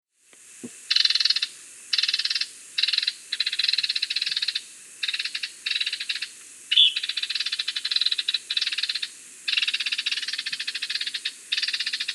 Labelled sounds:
White-breasted Wood Wren (Henicorhina leucosticta)
- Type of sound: call
- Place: La Selva biological station, Heredia, Costa Rica
- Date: 2010-03-13 17:00